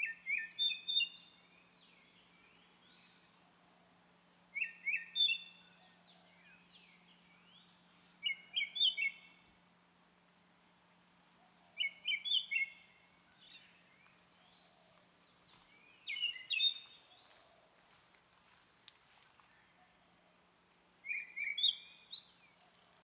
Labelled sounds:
Japanese Thrush (Turdus cardis)
- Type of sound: song